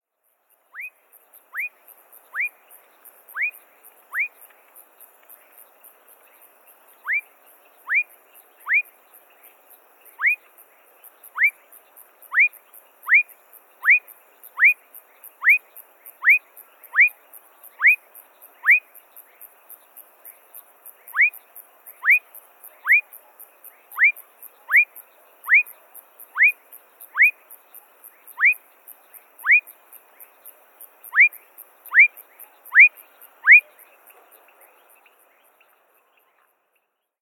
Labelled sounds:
South American White-lipped Grassfrog (Leptodactylus fuscus)
- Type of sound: advertisement call
- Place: Bon Accord, Tobago, Trinidad & Tobago
- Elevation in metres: 0
- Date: 2019-01-03 19:59